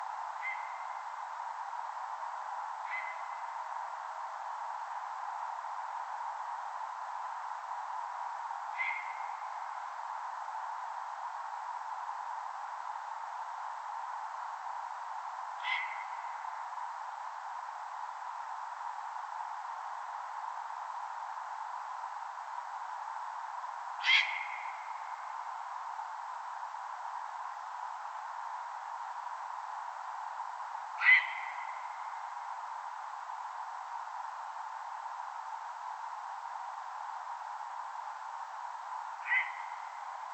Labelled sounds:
Grey Heron (Ardea cinerea)
- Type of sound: flight call
- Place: Augsburg, Haunstetten-Ost, Siebentischwald, Germany
- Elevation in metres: 500
- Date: 2015-12-29 17:00